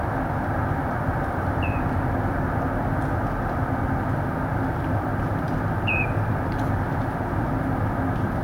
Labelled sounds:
Dunlin (Calidris alpina)
- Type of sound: flight call
- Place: Châlons-en-Champagne, Marne, Grand Est, France
- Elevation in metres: 80
- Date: 2018-10-03 04:00